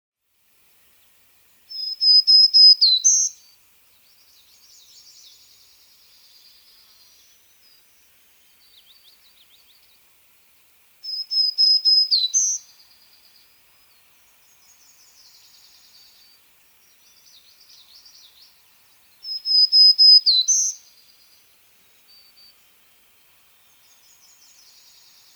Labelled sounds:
Black-throated Green Warbler (Setophaga virens)
- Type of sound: song
- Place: Petit Manan Point, Washington Co, Maine, United States
- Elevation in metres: 10
- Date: 2012-05-21 07:20